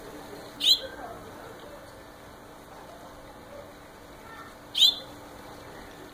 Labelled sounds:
Hooded Oriole (Icterus cucullatus)
- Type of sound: call
- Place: Yuma, Yuma County, Arizona, United States
- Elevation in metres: 60
- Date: 2020-04-03 16:00
- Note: "Veet" call twice